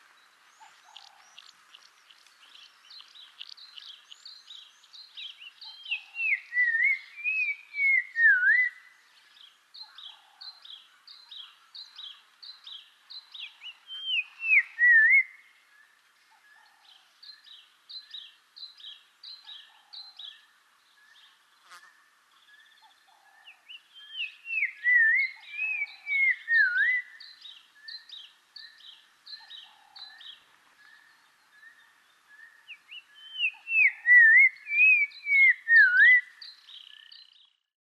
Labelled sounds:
Black-crowned Tchagra (Tchagra senegalus)
- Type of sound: song